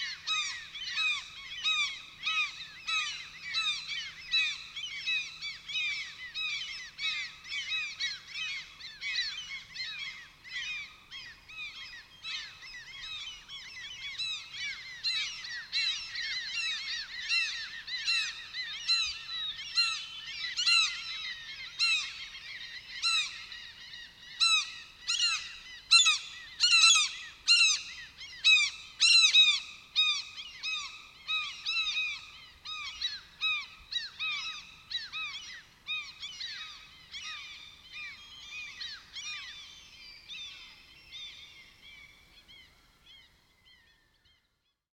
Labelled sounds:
Common Gull (Larus canus)